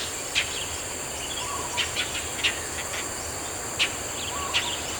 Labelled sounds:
Oriental Dollarbird (Eurystomus orientalis)
- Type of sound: call
- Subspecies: orientalis
- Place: Sumatra, Kabupaten Pelalawan, Riau, Indonesia
- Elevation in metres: 10
- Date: 2019-06-06 07:30
- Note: HPF -6dB applied Two individual birds vocalizing from a exposed branch